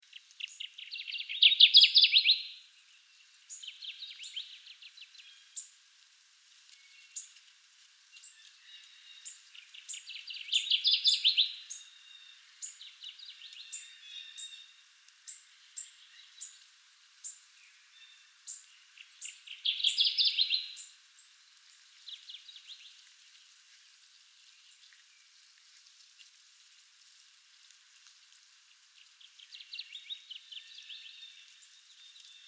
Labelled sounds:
Kirtland's Warbler (Setophaga kirtlandii)
- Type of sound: song
- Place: Curtis & Kobbs Rd, Michigan, United States
- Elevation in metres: 240
- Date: 2023-05-17 07:49